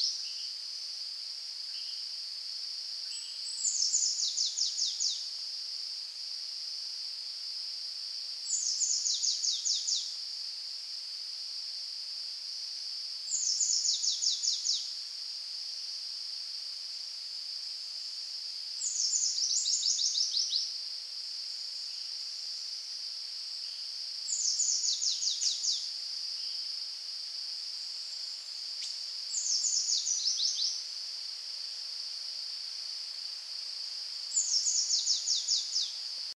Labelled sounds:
Handsome Sunbird (Aethopyga bella)
- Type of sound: song